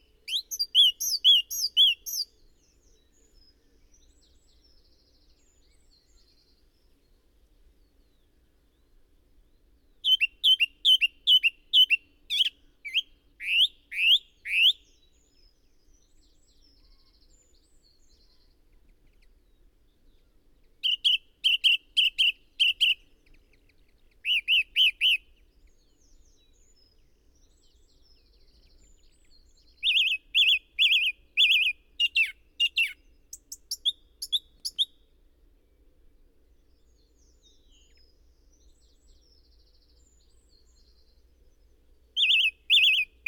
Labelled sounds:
Song Thrush (Turdus philomelos)
- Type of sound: song